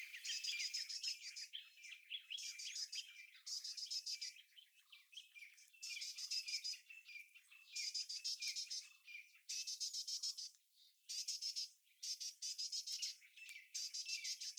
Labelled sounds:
Hume's Whitethroat (Curruca althaea)
- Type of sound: call
- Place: Kakolu, Bangalore Urban, Karnataka, India
- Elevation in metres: 850
- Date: 2019-03-09 08:00